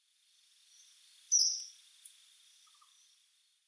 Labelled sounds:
Yellow-browed Warbler (Phylloscopus inornatus)
- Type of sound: call
- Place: Nahm Dong park, Ban Xiang, Luang Prabang, Laos
- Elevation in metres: 550
- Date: 2020-12-31 07:40
- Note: Alternative call of Yellow-browed Warbler, as per e.g. XC500612? Seen only briefly and poorly (small Phylloscopus warbler with double wing bars...)